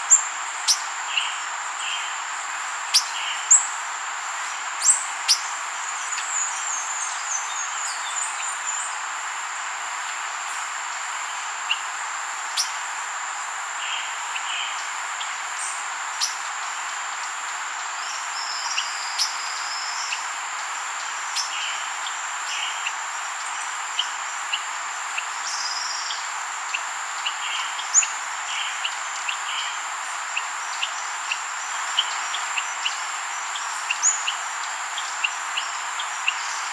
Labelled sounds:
Yellow-olive Flatbill (Tolmomyias sulphurescens)